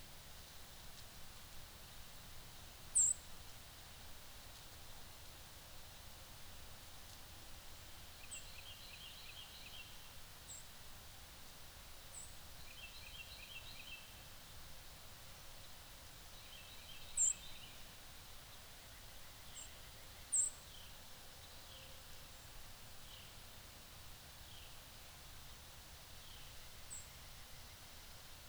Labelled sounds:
White-throated Sparrow (Zonotrichia albicollis)
- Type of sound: flight call